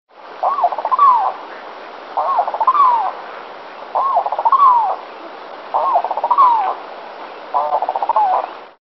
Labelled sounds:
Limpkin (Aramus guarauna)
- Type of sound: song
- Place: Estancia La Verdosa, 25 de Mayo, Buenos Aires, Argentina
- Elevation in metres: 25
- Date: 2001-10-20